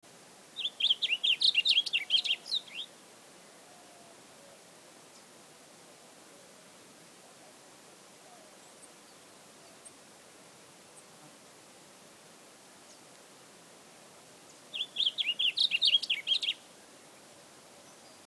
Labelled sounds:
Blue Grosbeak (Passerina caerulea)
- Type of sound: song
- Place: Cibola National Wildlife Refuge, Cibola, Arizona, United States
- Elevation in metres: 70
- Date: 2013-06-10 06:45
- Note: This was a very dull female-type bird with no visible blue coloration (although lighting wasn't great) but seemed to be a bit darker brown. I suspect it was just a young male bird because the song quality sounds very similar to most other male songs I have heard